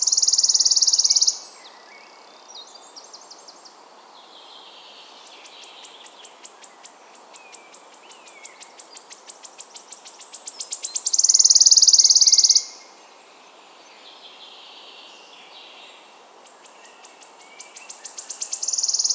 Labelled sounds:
Wood Warbler (Phylloscopus sibilatrix)
- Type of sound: song